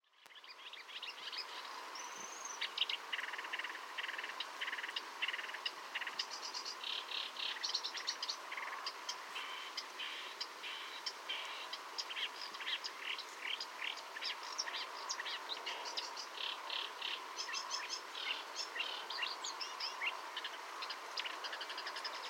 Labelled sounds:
Marsh Warbler (Acrocephalus palustris)
- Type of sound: imitation, song
- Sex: male
- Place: Hagby ekopark, Täby, Stockholms län, Sweden
- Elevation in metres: 10
- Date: 2022-06-18 23:00